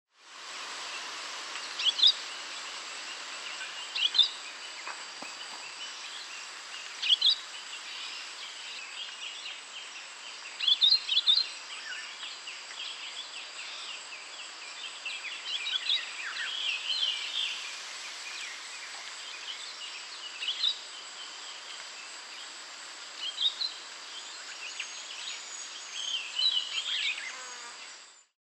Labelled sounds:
Black-eared Seedeater (Crithagra mennelli)
- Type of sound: call
- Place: Lukusuzi NP, Eastern province, Zambia
- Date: 2017-12-07 17:15